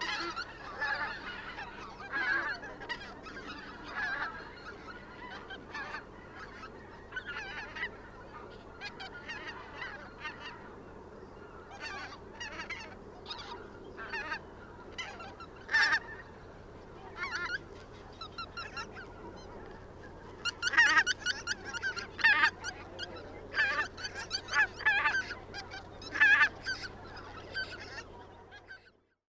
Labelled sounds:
Greater White-fronted Goose (Anser albifrons)
- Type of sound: call